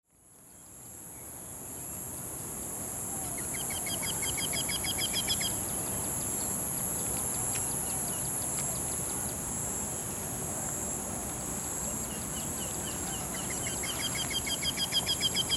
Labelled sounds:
Eurasian Wryneck (Jynx torquilla)
- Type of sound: song
- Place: Ban Du, Mueang Chiang Rai District, Chiang Rai, Thailand
- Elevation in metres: 400
- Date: 2008-10-24 17:20